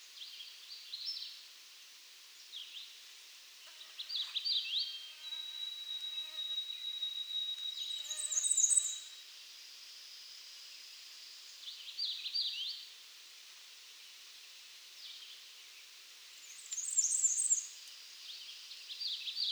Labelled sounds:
Bay-breasted Warbler (Setophaga castanea)
- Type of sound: song